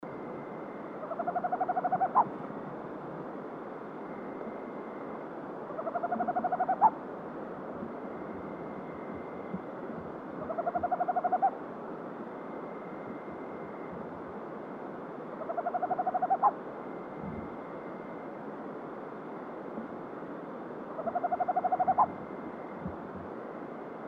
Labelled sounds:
Tropical Screech Owl (Megascops choliba)
- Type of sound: flight call, song
- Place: Cotacajes, Ayopaya, Cochabamba Department, Bolivia
- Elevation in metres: 3000
- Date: 2000-02-22 03:30